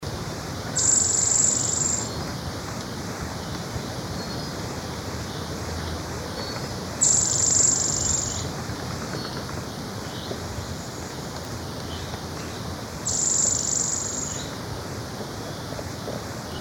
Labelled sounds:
White-sided Flowerpiercer (Diglossa albilatera)
- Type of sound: song
- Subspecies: albilatera
- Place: Pichincha: Tandayapa ridge 3 km SSW Tandayapa, Ecuador
- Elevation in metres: 2300
- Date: 1997-12-28 07:05